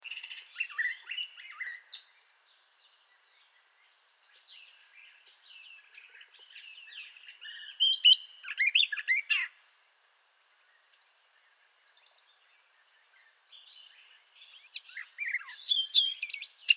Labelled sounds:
Curve-billed Thrasher (Toxostoma curvirostre)
- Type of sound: call, dawn song
- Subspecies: celsum
- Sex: male
- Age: adult
- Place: Portal, Arizona, United States
- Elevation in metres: 1400
- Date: 2022-12-05 06:29
- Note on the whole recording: two birds singing at dawn, part of a continuing competition (dawn song thus different from normal) that manifests itself during the day with chases and vocalizing as well; still quite dark after dawn; the birds seemed to be matching song types?; both birds moved some in the dim light, and while I tried switching and keeping track of them, I deleted much of a hopelessly confused annotation; same birds as the day before at dawn (XC777266); beyond the two main birds, others very faintly audible in the background; also typical Chiricahua celsum dialect calls